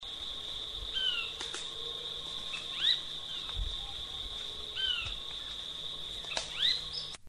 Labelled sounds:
Plain-crowned Spinetail (Synallaxis gujanensis)
- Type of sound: song
- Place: Quebrada Upaquihua (Tarapoto) San Martin, Peru
- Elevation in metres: 400
- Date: 2007-09-20 08:40